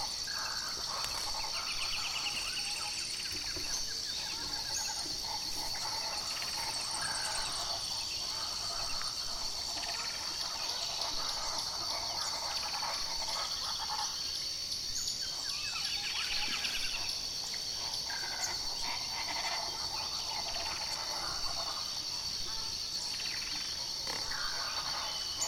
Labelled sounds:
Slaty Spinetail (Synallaxis brachyura)
- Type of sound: call